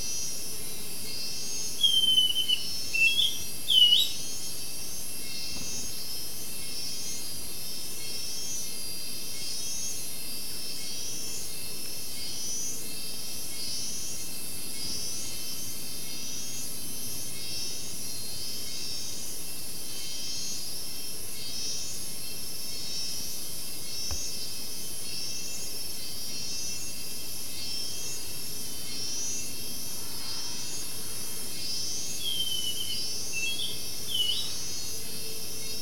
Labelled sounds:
Brown-winged Schiffornis (Schiffornis turdina)
- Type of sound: song